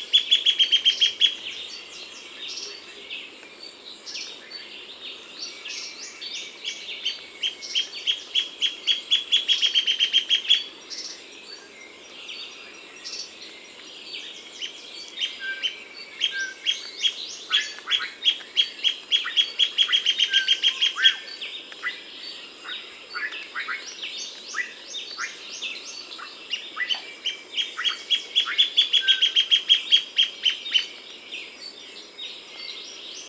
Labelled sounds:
Lesser Woodcreeper (Xiphorhynchus fuscus)
- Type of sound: song